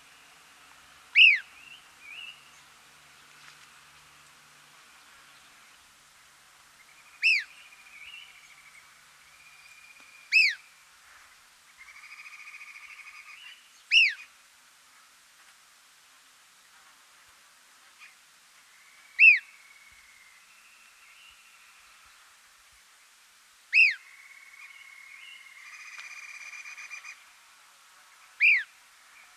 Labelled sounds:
White-crested Elaenia (Elaenia albiceps)
- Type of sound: call